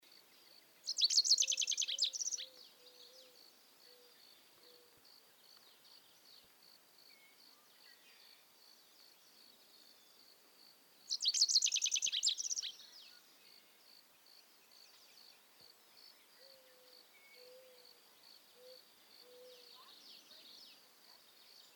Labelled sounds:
Rufous-crowned Sparrow (Aimophila ruficeps)
- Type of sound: song
- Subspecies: canescens
- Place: Sweetwater River, SDNWR, San Diego County, United States
- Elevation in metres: 100
- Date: 2001-05-13 09:00